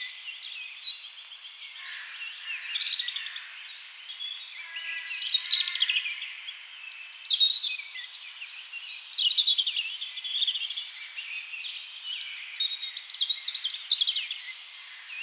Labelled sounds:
European Robin (Erithacus rubecula)
- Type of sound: song